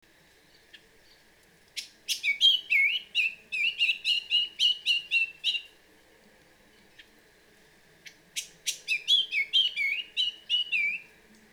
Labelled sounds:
Red-crowned Ant Tanager (Habia rubica)
- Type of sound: call, song
- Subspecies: rubica
- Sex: male
- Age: adult
- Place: IPEF, Piracicaba, São Paulo, Brazil
- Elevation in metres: 600
- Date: 2018-07-17 09:00
- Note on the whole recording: FCF 2453